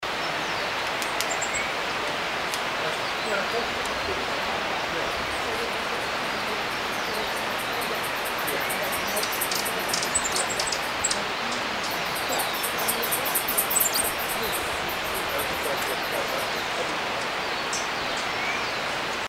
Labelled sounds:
Grey-tailed Mountaingem (Lampornis cinereicauda)
- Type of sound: call
- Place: Sevegre Lodge, San Gerardo de Dota, Costa Rica
- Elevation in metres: 1500
- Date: 2012-06-29
- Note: two birds chasing each other around the feeders. They would settle away from the feeders but close enough to chase the other off when they got too close to the feeders, think there is an insect in here too